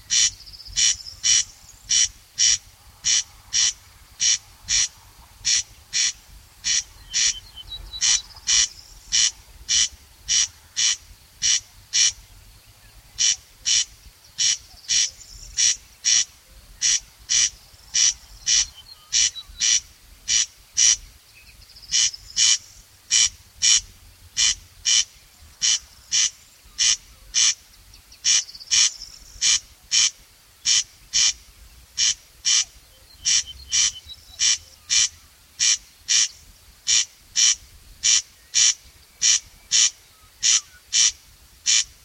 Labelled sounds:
Corn Crake (Crex crex)
- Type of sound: song